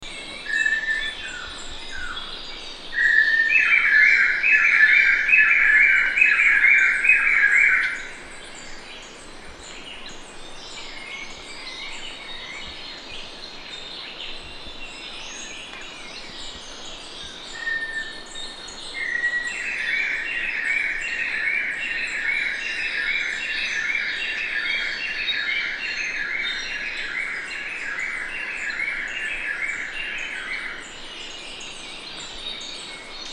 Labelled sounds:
Singing Quail (Dactylortyx thoracicus)
- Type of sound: song
- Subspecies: dolichonyx
- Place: track to peak nr Quetzal camp, El Triunfo, Mexico
- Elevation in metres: 2100
- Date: 2015-03-14 06:50
- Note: Two birds from different groups calling to each other -